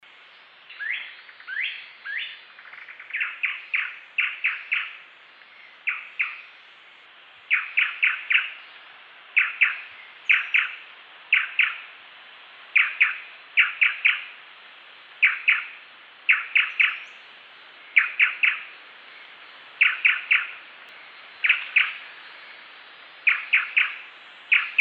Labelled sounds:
Blue-backed Manakin (Chiroxiphia pareola)
- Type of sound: call
- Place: Estação Ecológica de Murici, Murici, Alagoas, Brazil
- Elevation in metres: 550
- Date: 2017-10-28 7:40
- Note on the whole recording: DCB 739-7, males around the lek site